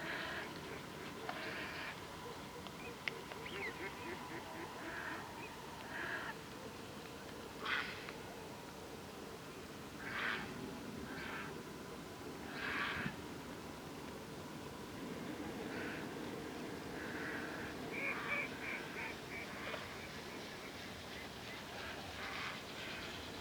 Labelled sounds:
Grey Heron (Ardea cinerea)